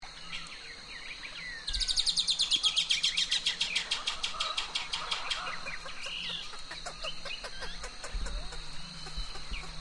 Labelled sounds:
Amazon Kingfisher (Chloroceryle amazona)
- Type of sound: song
- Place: Pantanal Wildlife Center, MT, Brazil
- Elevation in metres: 110
- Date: 2011-09-04 06:00
- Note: Habitat is gallery forest amid tropical deciduous woodland